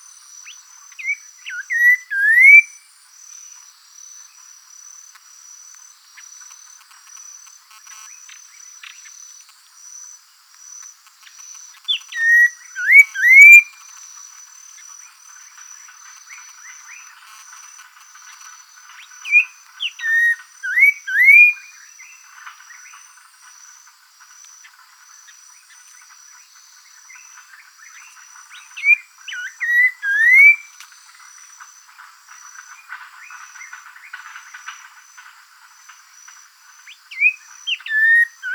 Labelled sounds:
Tanzanian Illadopsis (Illadopsis distans)